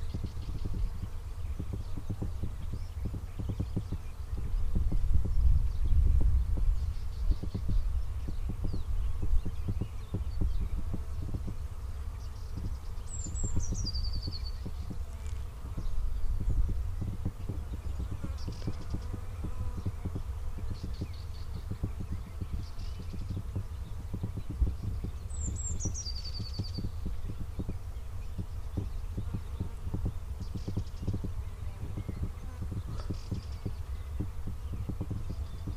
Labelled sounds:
Eurasian Blue Tit (Cyanistes caeruleus)
- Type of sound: song